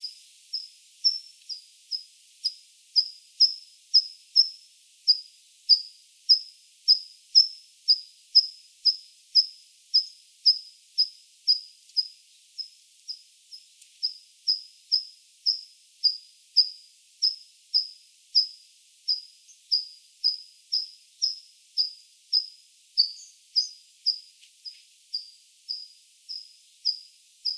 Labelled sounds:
Tree Pipit (Anthus trivialis)
- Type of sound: alarm call
- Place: Augsburg, Siebentischwald, Mondschein Geräumt, Germany
- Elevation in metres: 500
- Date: 2011-07-28 10:00
- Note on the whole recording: in mixed forest ...at woodlane 'mondschein geräumt' - markable-they were 3, 4 birds together ...hear also XC164221 ...same place/time